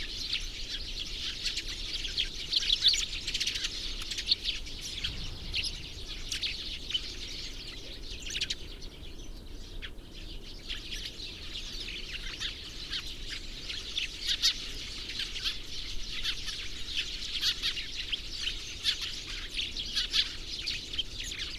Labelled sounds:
Eurasian Tree Sparrow (Passer montanus)
- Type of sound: call